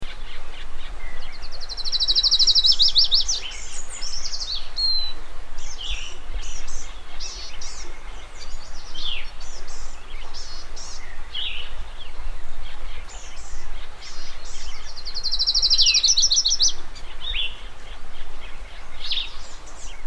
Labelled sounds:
Lucy's Warbler (Leiothlypis luciae)
- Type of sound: song
- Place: Yellowjacket Canyon, Montezuma County, Colorado, United States
- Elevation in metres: 1500
- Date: 2014-05-31 07:51
- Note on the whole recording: Bird singing in riparian corridor with cottonwoods. Habitat is arid pinyon/juniper woodland